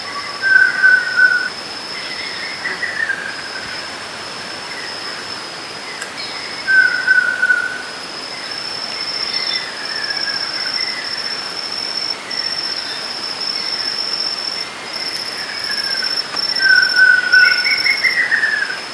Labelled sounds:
East Brazilian Pygmy Owl (Glaucidium minutissimum)
- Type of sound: song
- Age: adult
- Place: Taquaral de Goiás, Taquaral de Goiás, Goiás, Brazil
- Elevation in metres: 750
- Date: 2022-12-05 8:45
- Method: in the hand